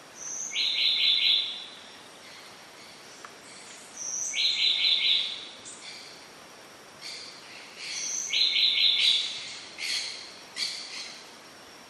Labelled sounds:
White-breasted Wood Wren (Henicorhina leucosticta)
- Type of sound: song